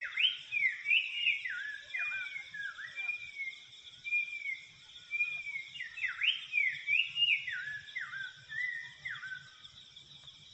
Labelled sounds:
Rüppell's Robin-Chat (Cossypha semirufa)
- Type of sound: mimicry/imitation, song
- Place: Mandegee farm, oloitoktok, Kenya
- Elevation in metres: 1500
- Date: 2020-09-19 18:39